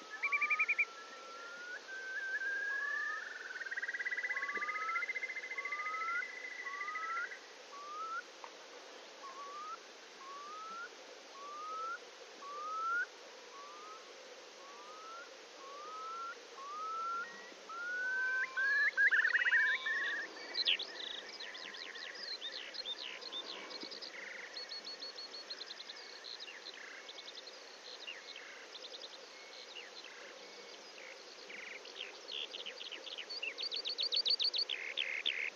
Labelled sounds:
Eurasian Whimbrel (Numenius phaeopus)